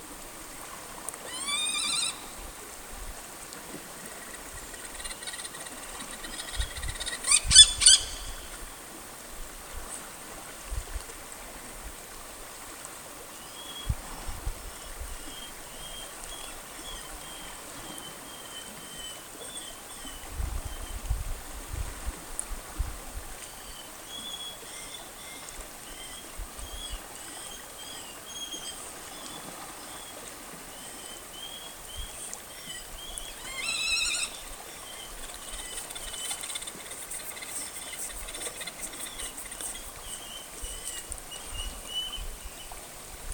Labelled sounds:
Eleonora's Falcon (Falco eleonorae)
- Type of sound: call
- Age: adult
- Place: Capo Sandalo (near La Caletta), Provincia del Sud Sardegna, Sardegna, Italy
- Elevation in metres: 40
- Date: 2023-10-10 12:19